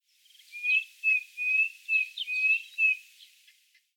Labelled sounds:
Klaas's Cuckoo (Chrysococcyx klaas)
- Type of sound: call
- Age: adult
- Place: City of Matlosana, Southern DC, North West, South Africa
- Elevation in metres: 1500
- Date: 2020-01-16 07:30
- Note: Bird calling from thornveld